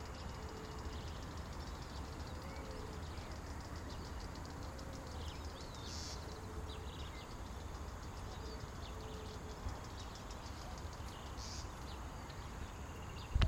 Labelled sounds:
Wren-like Rushbird (Phleocryptes melanops)
- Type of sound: song
- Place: Reserva Ecológica Ciudad Universitaria - Costanera Norte, Argentina
- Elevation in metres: 10
- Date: 2017-11-01 07:26